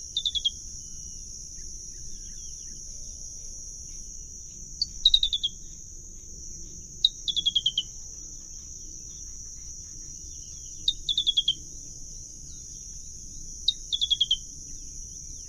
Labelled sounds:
Grey-breasted Crake (Laterallus exilis)
- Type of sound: call